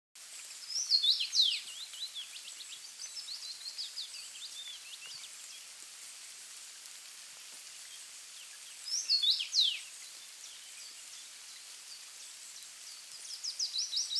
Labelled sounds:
Common Rosefinch (Carpodacus erythrinus)
- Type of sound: song
- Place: Murnauer Moos, Ramsach W Ähndl, near Murnau am Staffelsee, Garmisch-Partenkirchen, Oberbayern, Bayern, Germany
- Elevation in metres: 600
- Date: 2012-06-09 07:45
- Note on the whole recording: A very rainy day. This finch and two others are singing the same motive, as fast as in this recording